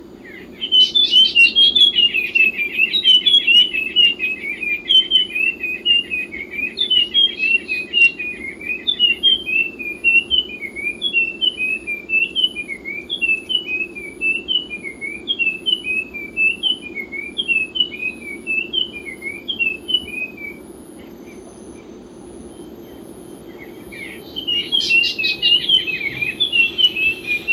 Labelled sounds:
Puff-throated Babbler (Pellorneum ruficeps)
- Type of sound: song
- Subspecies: acrum
- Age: adult
- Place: Peninsular Malaysia (near Ipoh), Perak, Malaysia
- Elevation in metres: 60
- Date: 2020-11-19 09:00
- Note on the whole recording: I observed 2 Puff-throated Babblers that were together, heard multiple calls and songs and listened to vocal interactions between the pair. Many of us would be used to the classical calls these birds make; some sources (HBW 2020, Lim, Yong & Lim 2020) call this a song but this is not correct. The song is used less often and far more ‘dramatic’. Wells (2007) describes them as a “powerful, explosive, whistling song” that is rendered in three parts and repeated. I heard it a few times and there is much variation in its use. The song starts louder and then diminishes a little. It can last 5-20 seconds and the three part note can be repeated numerous times. The song can be used again in a few minutes. In addition the birds can make many other notes as part of the song and the partner can chip in some vocalisation. The sonogram for this song is one of the most fascinating I have yet to encounter. There is a baseline series of notes but built on that is a mass scatter of notes that look like butterflies in flight – a chaotic symmetry. Ignore the horizontal band at 10kHz which is background machinery